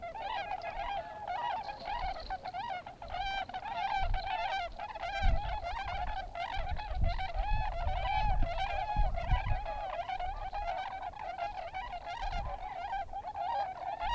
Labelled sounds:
Tundra Swan (Cygnus columbianus)
- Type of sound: call
- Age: adult
- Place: Herman (near Howards Grove), Sheboygan County, Wisconsin, United States
- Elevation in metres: 220
- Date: 2023-03-26 09:30
- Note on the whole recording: Estimated number of 175 Tundra Swans. Roughly 50 Lapland Longspurs flew overhead